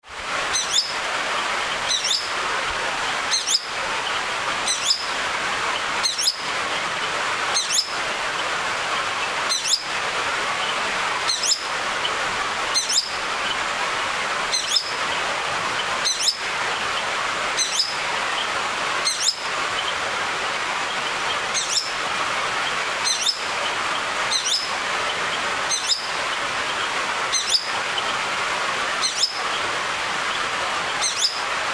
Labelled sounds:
Golden-crowned Flycatcher (Myiodynastes chrysocephalus)
- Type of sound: call
- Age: adult
- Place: San Pedro, Manu road, Cuzco, Peru
- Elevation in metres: 1400
- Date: 2019-09-26 05:58